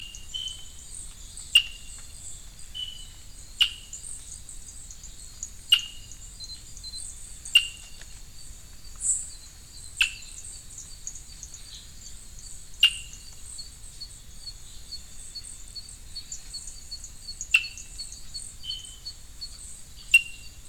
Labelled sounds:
Slaty Bristlefront (Merulaxis ater)
- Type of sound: call
- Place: Ubatuba - Folha Seca road, Sao Paulo, Brazil
- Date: 2004-07-22 17:30
- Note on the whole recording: ID certainty 100%. (Archiv. tape 321 side A track 28 seq. A)